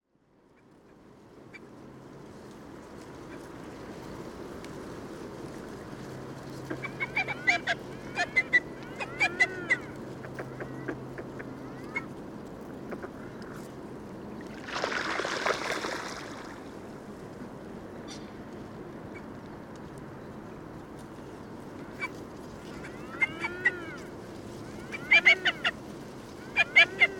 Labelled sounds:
Common Pochard (Aythya ferina)
- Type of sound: call, song
- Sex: female, male
- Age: adult
- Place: Stockholm, Stockholm Municipality, Stockholm County, Sweden
- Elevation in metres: 20
- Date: 2023-04-30 10:30
- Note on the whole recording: Display on breeding territory, 2 males and 4 females